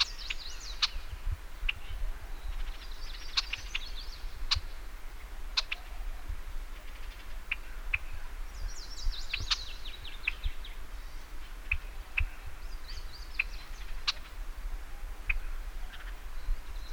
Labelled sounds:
Red-winged Blackbird (Agelaius phoeniceus)
- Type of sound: call